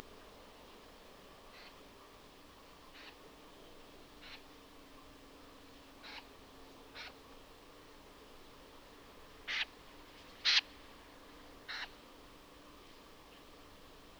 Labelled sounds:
Common Snipe (Gallinago gallinago)
- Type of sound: flight call
- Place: Copper Lane, Meath, County Meath, Ireland
- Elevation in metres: 90
- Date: 2024-01-30 04:30
- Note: Nocturnal. Wingbeats